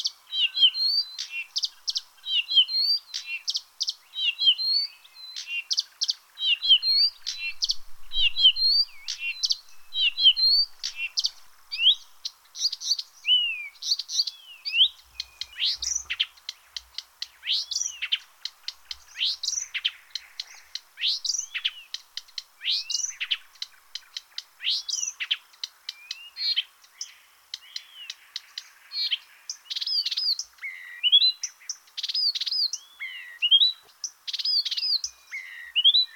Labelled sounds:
Blyth's Reed Warbler (Acrocephalus dumetorum)